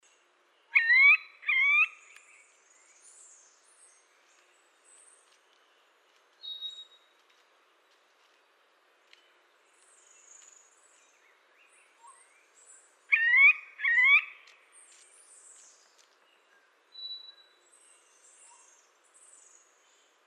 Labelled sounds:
Ruddy Foliage-gleaner (Clibanornis rubiginosus)
- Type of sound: call
- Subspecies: veraepacis
- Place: Campamento El Triunfo, Chiapas, Mexico
- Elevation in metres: 1900
- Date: 2015-03-26 06:56
- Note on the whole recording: Individual No 1, 2nd recording of it on this date; also a few short churr calls after 1:52